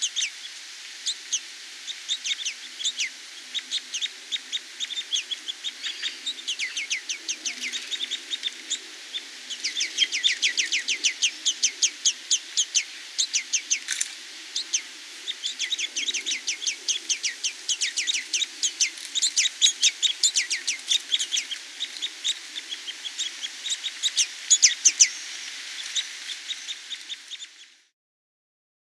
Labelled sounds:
Parrot Crossbill (Loxia pytyopsittacus)